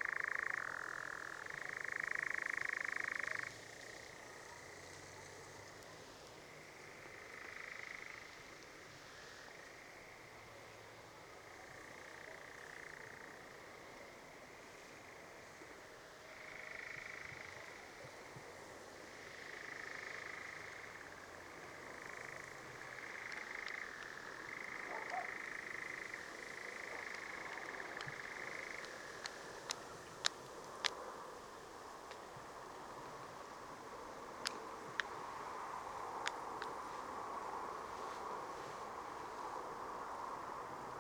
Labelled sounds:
European Nightjar (Caprimulgus europaeus)